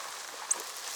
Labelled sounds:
Little Bunting (Emberiza pusilla)
- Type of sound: flight call
- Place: Argalant, Töv, Mongolia
- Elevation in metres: 1400
- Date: 2022-09-09 18:00